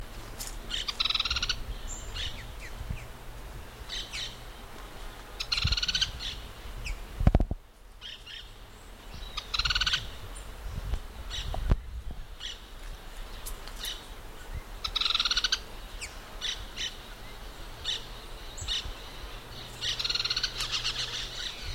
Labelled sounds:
Blackish-headed Spinetail (Synallaxis tithys)
- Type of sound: calling - territorial?
- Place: Jorupe Reserve, Ecuador
- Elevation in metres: 500
- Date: 2009-12-04